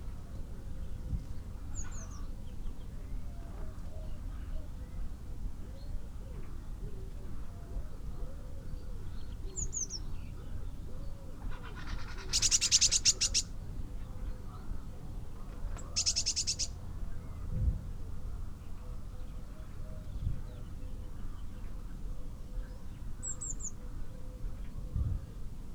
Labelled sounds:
Eurasian Blue Tit (Cyanistes caeruleus)
- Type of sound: call
- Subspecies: obscurus
- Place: Ryedale District (near Helperthorpe), North Yorkshire, England, United Kingdom
- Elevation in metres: 80
- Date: 2023-01-22 08:02